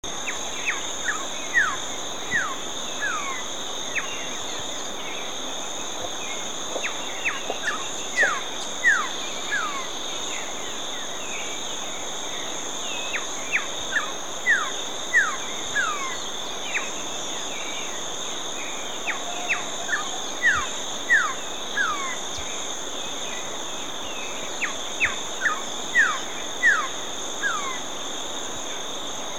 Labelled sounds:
Blue-grey Saltator (Saltator coerulescens)
- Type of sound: song
- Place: above Misa Cantora, Rio San Francisco drainage, Cajamarca, Peru
- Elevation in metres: 1100
- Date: 2006-12-05